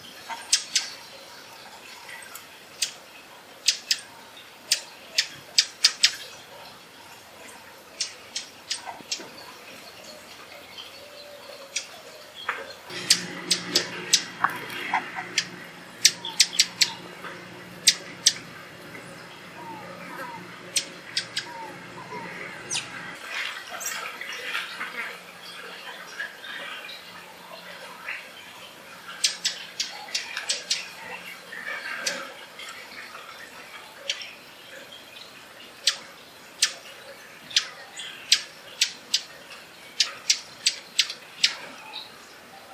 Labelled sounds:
Swallow-tailed Hummingbird (Eupetomena macroura)
- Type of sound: song
- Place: Reserva do Setor Sítio de Recreio Caraíbas-Goiânia, Goiás, Brazil
- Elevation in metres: 750
- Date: 2019-04-07 11:03